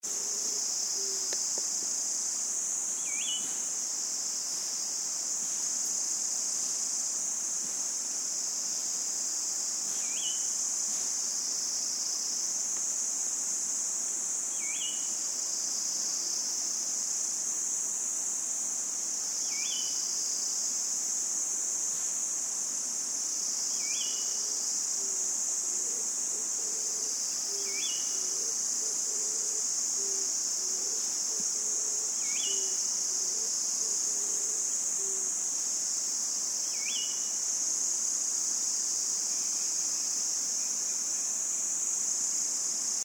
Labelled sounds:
Chestnut-crowned Laughingthrush (Trochalopteron erythrocephalum)
- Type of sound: song
- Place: Chordwari, Great Himalayan National park Himachal Pradesh, India
- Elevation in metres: 3800
- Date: 2012-09-12 07:00
- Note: Calling from Kharsu oaks